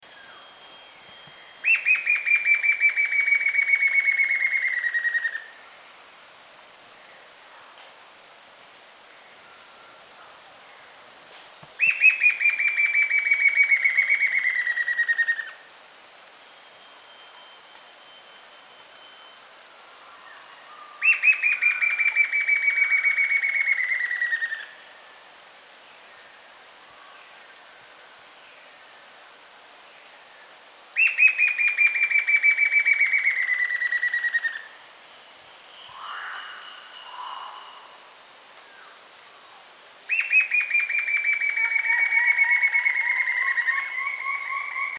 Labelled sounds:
Brown-headed Paradise Kingfisher (Tanysiptera danae)
- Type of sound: song
- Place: Varirata National Park, National Capital District, Papua New Guinea
- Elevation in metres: 850
- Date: 2016-09-08 09:42